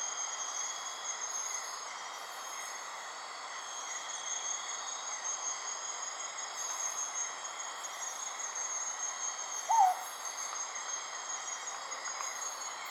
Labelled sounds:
Collared Scops Owl (Otus lettia)
- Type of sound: song